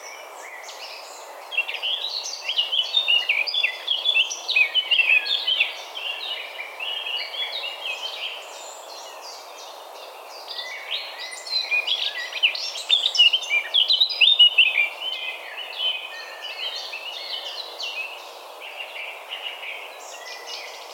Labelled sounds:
Eurasian Blackcap (Sylvia atricapilla)
- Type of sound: song
- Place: Augsburg, Stadtwald, near Lech km: 49, 6, Germany
- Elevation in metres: 500
- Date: 2014-07-01 07:30